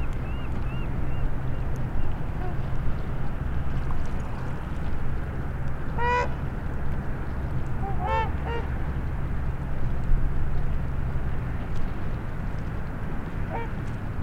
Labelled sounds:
Trumpeter Swan (Cygnus buccinator)
- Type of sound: call